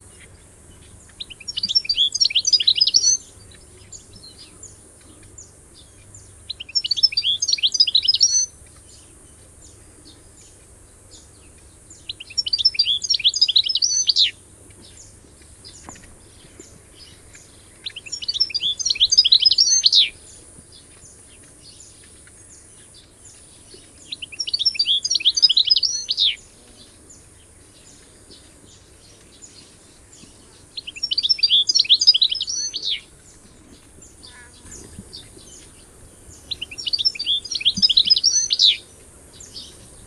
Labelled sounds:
European Goldfinch (Carduelis carduelis)
- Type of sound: song
- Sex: male
- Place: Paganico, Grosseto, Italy
- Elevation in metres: 110
- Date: 2009-06-28 13:30